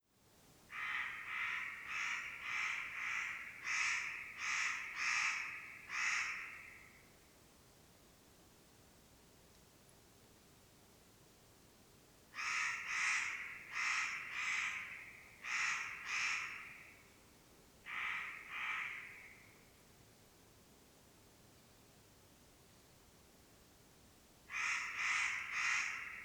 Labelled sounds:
Spotted Nutcracker (Nucifraga caryocatactes)
- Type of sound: call
- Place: Överrödå, Umeå, Västerbottens län, Sweden
- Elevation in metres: 280
- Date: 2019-08-10 08:00